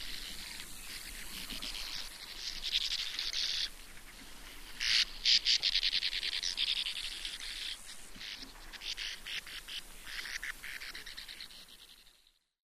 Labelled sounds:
Sand Martin (Riparia riparia)
- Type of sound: call